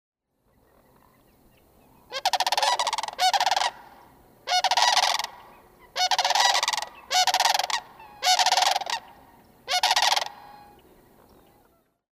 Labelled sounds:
Sandhill Crane (Antigone canadensis)
- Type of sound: call
- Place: Orlando Wetlands, Christmas, Orange County, Florida, United States
- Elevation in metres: 0
- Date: 2019-01-06 07:51
- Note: three standing together